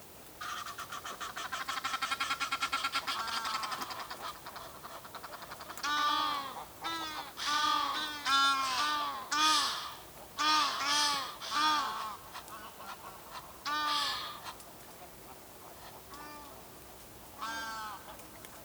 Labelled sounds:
Egyptian Goose (Alopochen aegyptiaca)
- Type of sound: call
- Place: Suedsee, Laupheim, Biberach, Tübingen, Baden-Württemberg, Germany
- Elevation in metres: 500
- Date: 2023-09-09 06:00
- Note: Calls and hissing of several birds High-Pass-filtered with frequency 500 Hz and roll-off 6 dB